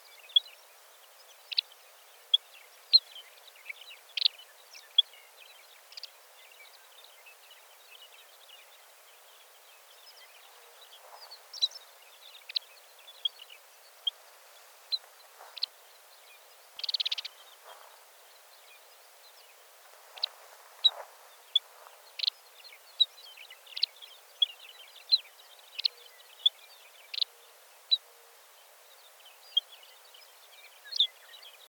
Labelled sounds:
Thick-billed Longspur (Rhynchophanes mccownii)